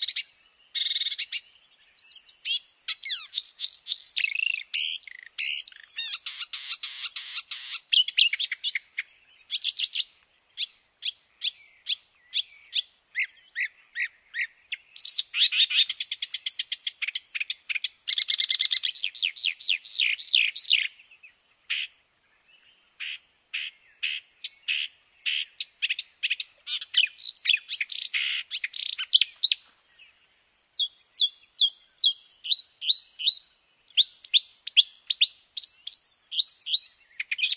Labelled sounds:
Marsh Warbler (Acrocephalus palustris)